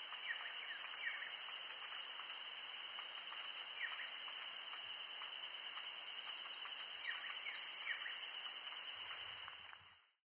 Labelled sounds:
Bananaquit (Coereba flaveola)
- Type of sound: song